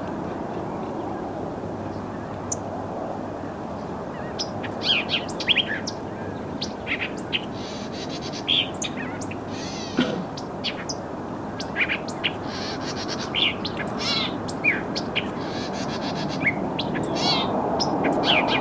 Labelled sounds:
White-eyed Vireo (Vireo griseus)
- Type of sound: song